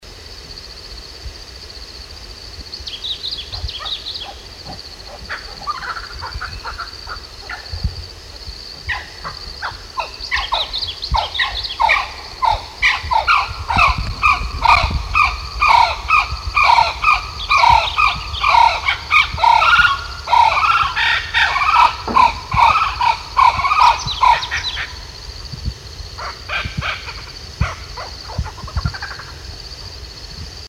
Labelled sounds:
Blue-winged Kookaburra (Dacelo leachii)
- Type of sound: song
- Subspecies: intermedia
- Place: Varirata National Park, National Capital District, Papua New Guinea
- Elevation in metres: 750
- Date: 2007-01-02 05:30
- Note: Not seen. Ref.: NK (A 129-134)